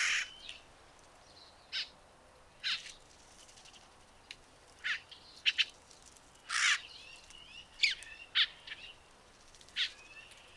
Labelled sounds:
Tricolored Blackbird (Agelaius tricolor)
- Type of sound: call